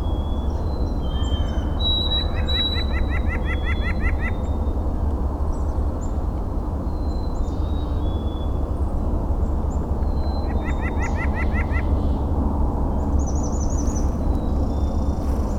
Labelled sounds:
White-breasted Nuthatch (Sitta carolinensis)